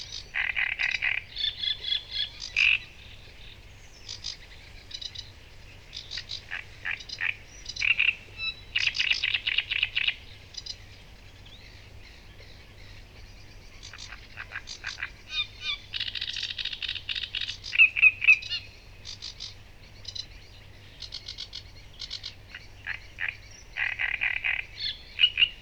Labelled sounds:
Great Reed Warbler (Acrocephalus arundinaceus)
- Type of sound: song